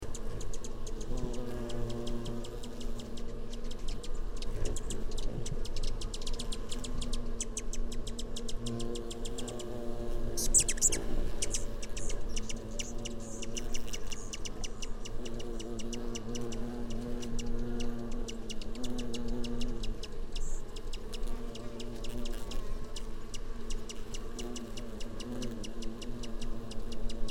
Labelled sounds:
Rufous Hummingbird (Selasphorus rufus)
- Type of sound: call, interaction calls
- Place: Crest Trail, Chiricahua Mountains, United States
- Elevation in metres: 2600
- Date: 2020-09-07 08:48